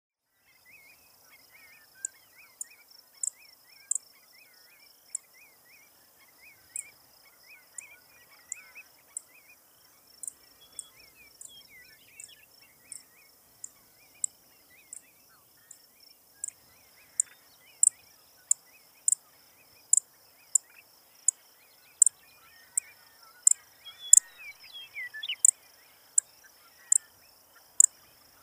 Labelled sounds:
Grasshopper Sparrow (Ammodramus savannarum)
- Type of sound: call, flight call
- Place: Bowdoin National Wildlife Refuge, Phillips Co., Montana, United States
- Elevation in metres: 700
- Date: 2015-06-03 07:45
- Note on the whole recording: called from dirt road through grasslands, flew away and called in flight at end: about 1:59 (same calls as from the ground)